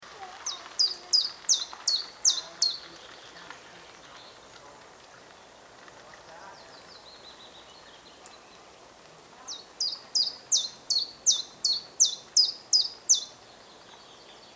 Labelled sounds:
Common Chiffchaff (Phylloscopus collybita)
- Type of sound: song
- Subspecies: collybita
- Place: Dwingelderveld, Drenthe, Netherlands
- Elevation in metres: 10
- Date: 2015-04-18 15:00
- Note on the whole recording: Unseen bird singing from treetops at forest edge bordering the open fields. Sunny weather. Recorded with internal microphone of Edirol R09-HR